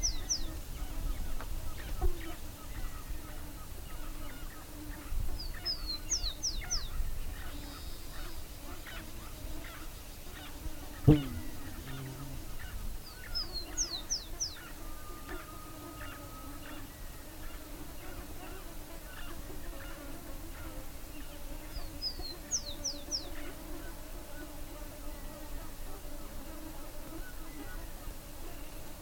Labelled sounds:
Rufous-collared Sparrow (Zonotrichia capensis)